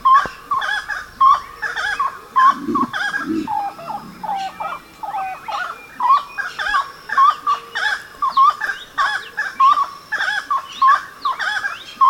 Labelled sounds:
Grey-cowled Wood Rail (Aramides cajaneus)
- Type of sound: call
- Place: Bank of the Rio São Lourenço, Santo Antônio do Leverger, State of Mato Grosso, Brazil
- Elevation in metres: 180
- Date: 2019-09-07 05:15
- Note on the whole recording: I was lying in a tent on the banks of the river and recorded the sound scenery at dawn with an Olympus LS-5 sound recorder. The recording has been amplified, otherwise no further changes. Tropical River flowing to the Pantanal, many large sandbanks, surrounded by gallery forest. Dry season. I am interested in the duet. Surely a common bird species there. In the background you can hear the roar of the caimans